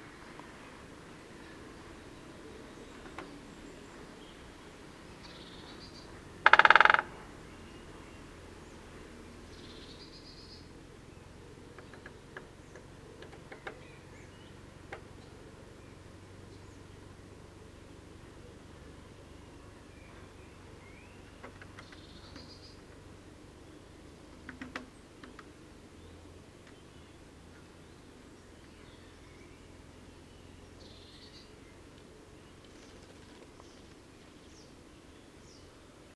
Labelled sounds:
Great Spotted Woodpecker (Dendrocopos major)
- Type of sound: drumming